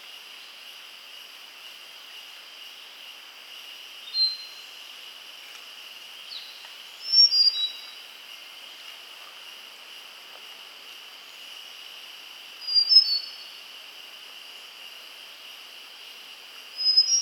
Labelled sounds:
Bornean Blue Flycatcher (Cyornis superbus)
- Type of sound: song